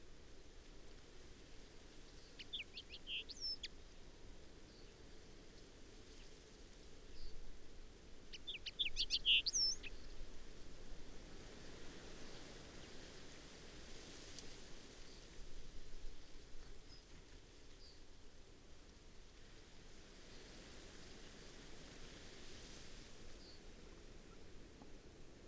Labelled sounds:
Common Linnet (Linaria cannabina)
- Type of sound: song
- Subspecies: cannabina
- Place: Ryedale District (near West Lutton), North Yorkshire, England, United Kingdom
- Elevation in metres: 90
- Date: 2021-07-14 07:01